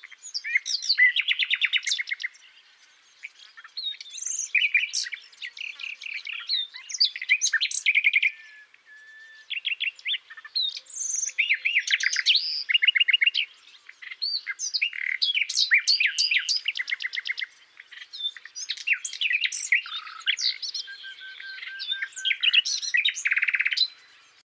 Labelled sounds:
Common Nightingale (Luscinia megarhynchos)
- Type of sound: song